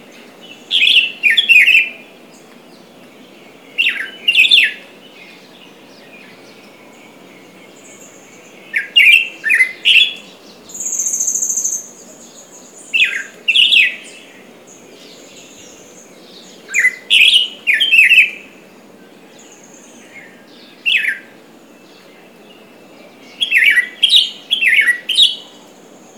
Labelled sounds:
Red-whiskered Bulbul (Pycnonotus jocosus)